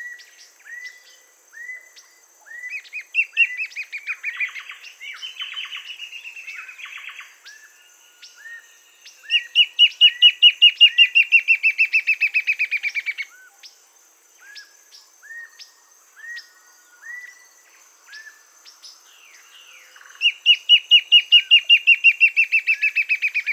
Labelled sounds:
Black-tailed Antbird (Myrmoborus melanurus)
- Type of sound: song